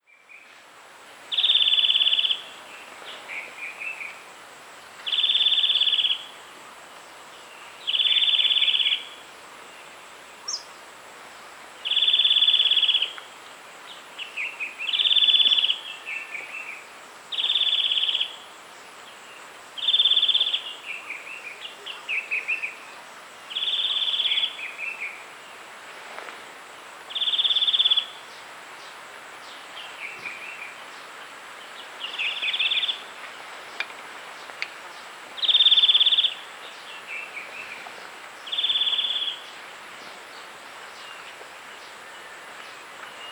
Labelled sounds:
Chestnut-vented Nuthatch (Sitta nagaensis)
- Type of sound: song
- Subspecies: montium
- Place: Doi Lang West Slope, Doi Pha Hom Pok National Park, Fang, Chiang Mai, Thailand
- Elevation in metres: 1700
- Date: 2019-02-23 09:18
- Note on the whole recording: Most likely same bird(s) as XC462792